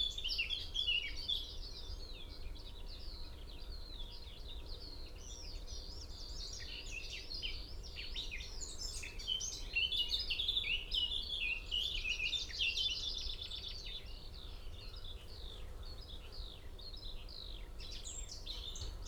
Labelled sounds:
Eurasian Blackcap (Sylvia atricapilla)
- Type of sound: song